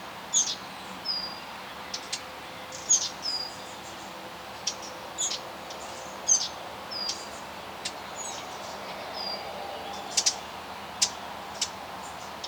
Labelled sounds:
Eurasian Blackcap (Sylvia atricapilla)
- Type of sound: begging call